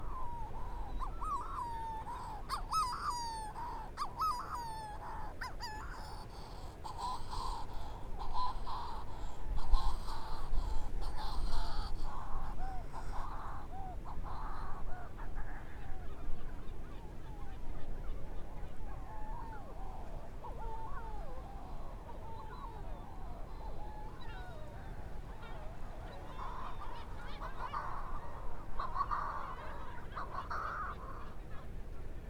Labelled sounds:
Manx Shearwater (Puffinus puffinus)
- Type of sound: call
- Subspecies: puffinus
- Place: Marloes and St. Brides, Pembrokeshire, Wales, United Kingdom
- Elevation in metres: 30
- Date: 2016-05-20 23:55